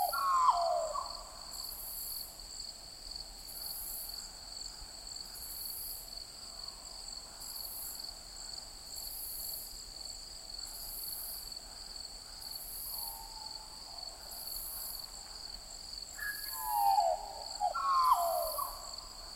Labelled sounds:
Australian Magpie (Gymnorhina tibicen)
- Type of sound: song